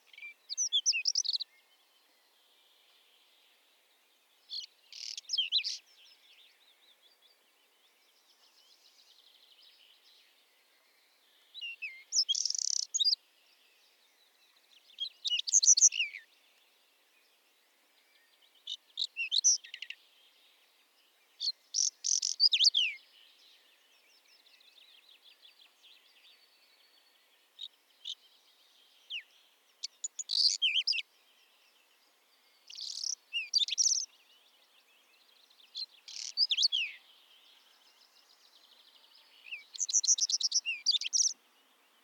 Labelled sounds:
Whinchat (Saxicola rubetra)
- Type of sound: imitation, song
- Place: Vasstjärnen, Holmsjöarna, Borlänge, Sweden
- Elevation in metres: 110
- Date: 2017-06-04 03:40
- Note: Probably the same bird as XC371512